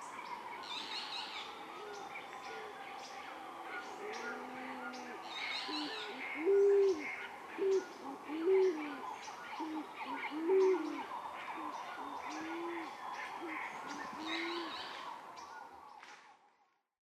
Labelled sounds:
Scaled Pigeon (Patagioenas speciosa)
- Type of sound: song